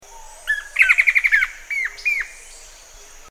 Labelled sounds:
Blackish Antbird (Cercomacroides nigrescens)
- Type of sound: duet
- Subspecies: approximans
- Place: Porto Velho, Rondônia, Brazil
- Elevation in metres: 100
- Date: 2015-10-30 08:00